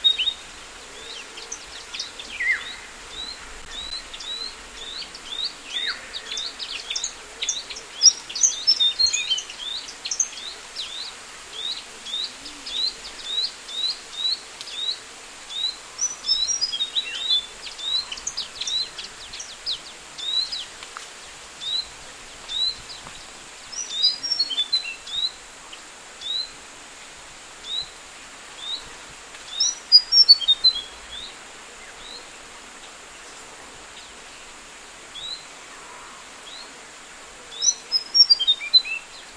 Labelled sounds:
Arafura Fantail (Rhipidura dryas)